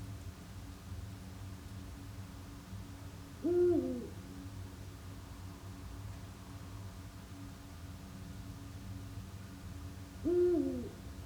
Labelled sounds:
Eurasian Eagle-Owl (Bubo bubo)